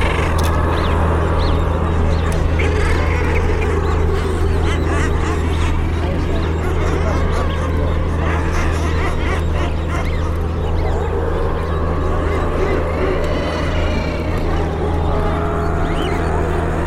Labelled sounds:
Common Murre (Uria aalge)
- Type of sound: call